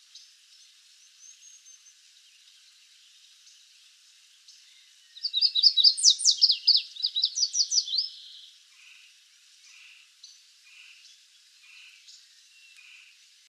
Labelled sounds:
American Yellow Warbler (Setophaga aestiva)
- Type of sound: song